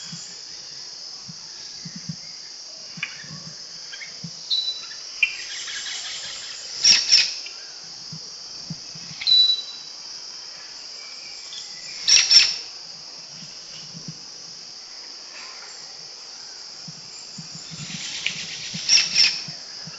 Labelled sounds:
Coleto (Sarcops calvus)
- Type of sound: call
- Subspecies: melanonotus
- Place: Lake Danao, Leyte, Eastern Visayas, Philippines
- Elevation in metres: 700
- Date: 2012-06-15 08:00